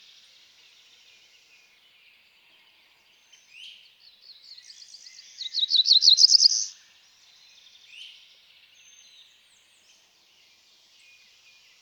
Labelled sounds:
Cerulean Warbler (Setophaga cerulea)